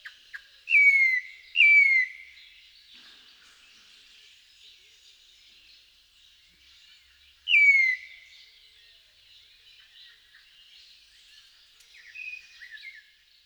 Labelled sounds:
Rufous-backed Thrush (Turdus rufopalliatus)
- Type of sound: call
- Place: MEX, Oax, oaxaca Jardin Botanico, Mexico
- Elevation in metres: 1600
- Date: 2020-04-26 08:00